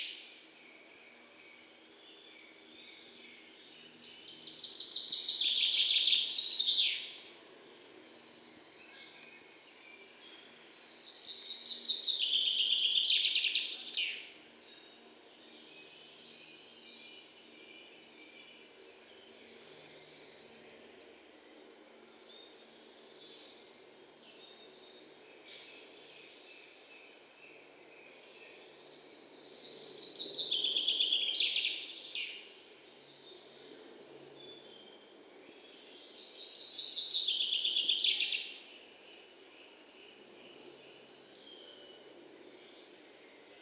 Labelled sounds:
Spotted Flycatcher (Muscicapa striata)
- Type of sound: song
- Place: Ville-d'Avray, Hauts-de-Seine, Île-de-France, France
- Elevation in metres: 130
- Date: 2020-05-17 08:00